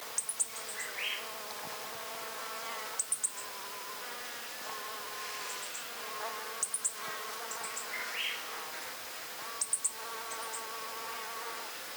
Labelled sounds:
Yellow-browed Seedeater (Crithagra whytii)
- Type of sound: Call
- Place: Chervemba-area_ca.2250m, Ndundulu Forest, Udzungwa Mts, Tanzania
- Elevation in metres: 2250
- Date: 2007-03-08
- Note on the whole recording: Two birds answering each other